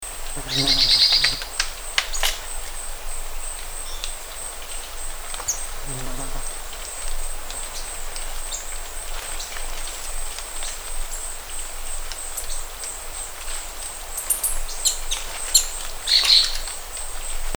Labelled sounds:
Rufous-bellied Euphonia (Euphonia rufiventris)
- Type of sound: canto
- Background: Tangara velia (Cf.)
- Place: Abunã - Transecto 10 - MD, Porto Velho-RO, Rondônia, Brazil
- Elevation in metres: 105
- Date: 2015-11-08 09:30
- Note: habitat:Amazônia - Campinarana; recorder:Sony PCM-M10; microphone:Sennheiser ME-066; volume setting:6.; weather:Ensolarado